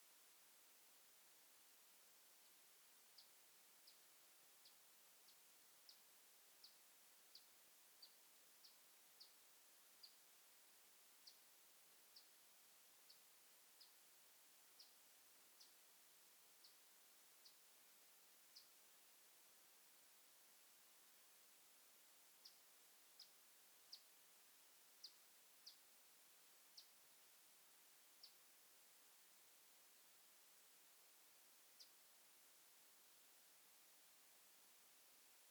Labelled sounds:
Eastern Bonelli's Warbler (Phylloscopus orientalis)
- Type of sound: call
- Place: Hœdic, Morbihan, Bretagne, France
- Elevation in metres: 0
- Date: 2020-08-16 16:00
- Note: a vocal Eastern Bonelli's Warbler calling in a willlow bush. Typical grey bird. Only the second for France, Found by Erwan Fressinaud in the evening before